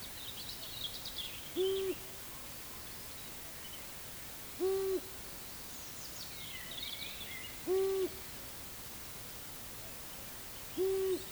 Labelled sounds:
Long-eared Owl (Asio otus)
- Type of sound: song